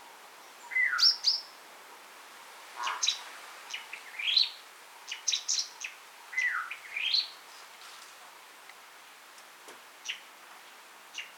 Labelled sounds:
Levaillant's Cisticola (Cisticola tinniens)
- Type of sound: song